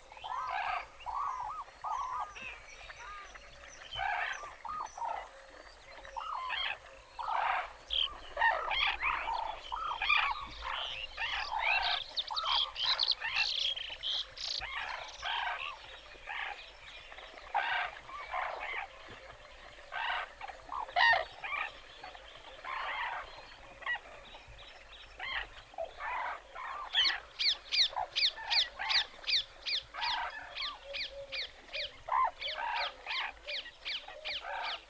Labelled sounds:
Sarus Crane (Antigone antigone)
- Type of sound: call